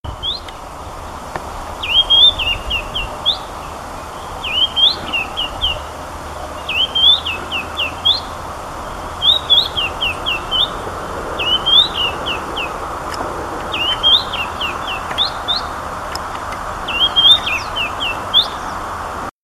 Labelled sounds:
White-browed Scrub Robin (Cercotrichas leucophrys)
- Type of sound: song
- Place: Bathurst, Eastern Cape, South Africa
- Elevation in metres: 240
- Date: 2014-06-07 10:34